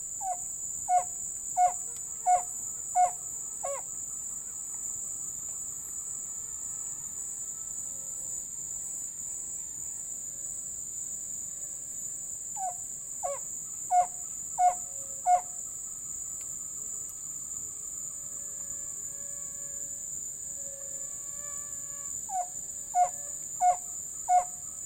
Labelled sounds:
White-lored Antpitta (Hylopezus fulviventris)
- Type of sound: song